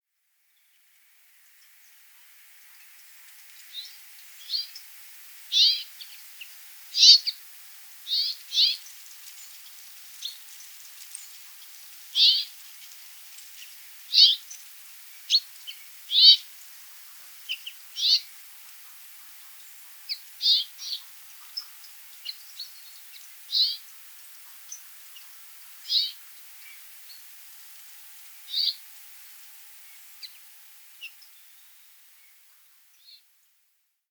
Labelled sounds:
Brambling (Fringilla montifringilla)
- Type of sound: flight call
- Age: adult
- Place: Ida Gerhard, Netherlands
- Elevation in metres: 10
- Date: 2021-10-29 07:04